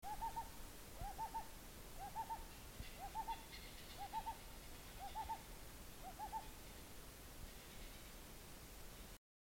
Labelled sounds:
Lineated Barbet (Psilopogon lineatus)
- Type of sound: call
- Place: Haridwar, Uttarakhand, India
- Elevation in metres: 440
- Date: 2013-02-03 15:00